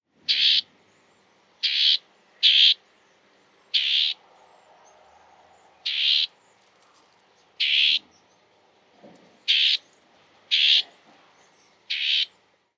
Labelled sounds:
Common Whitethroat (Curruca communis)
- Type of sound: alarm call
- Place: Umeå stad, Västerbottens län, Sweden
- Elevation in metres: 10
- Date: 2021-07-13 09:00